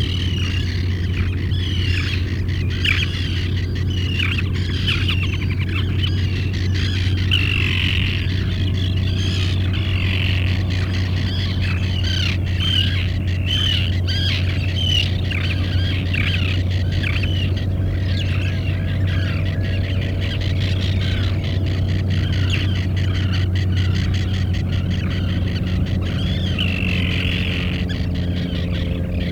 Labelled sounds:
Common Tern (Sterna hirundo)
- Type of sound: call